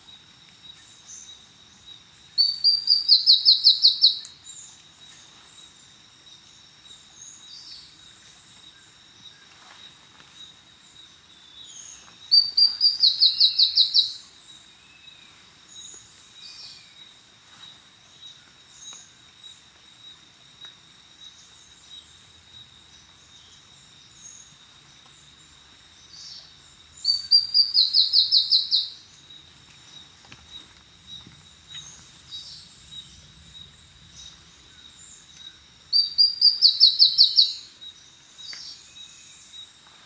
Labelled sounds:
Dull-mantled Antbird (Sipia laemosticta)
- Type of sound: song
- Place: La Fortuna (near El Castillo), San Carlos, Provincia de Alajuela, Costa Rica
- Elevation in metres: 650
- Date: 2020-03-20 07:00